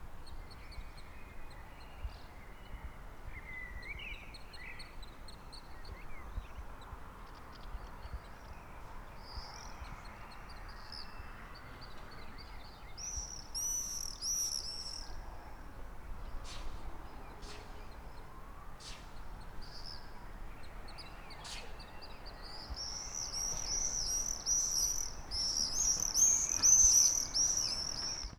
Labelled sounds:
Common Swift (Apus apus)
- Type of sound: flight call
- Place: Leszno, Leszno, Wielkopolskie, Poland
- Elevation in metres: 100
- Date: 2020-05-28 21:05
- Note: Recording modifications: Gain +5. ZOOM H1n. Modified using Audacity. Habitat: Urban environemnt, near housing estate